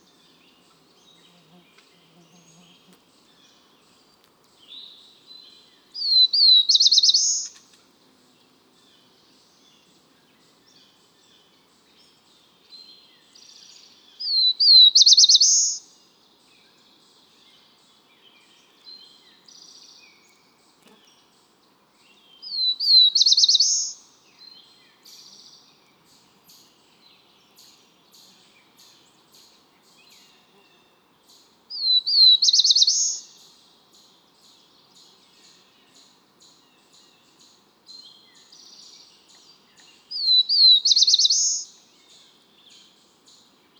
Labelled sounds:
Black-throated Blue Warbler (Setophaga caerulescens)
- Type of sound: song